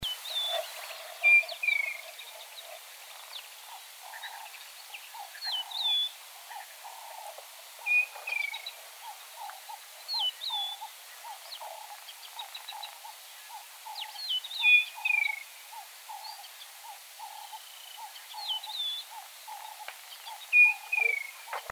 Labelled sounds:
Striped Kingfisher (Halcyon chelicuti)
- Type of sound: song
- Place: Serengeti National Park (Lobo), Mara, Tanzania
- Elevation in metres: 1800
- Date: 2011-11-17 07:27
- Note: Habitat: woodland and grassland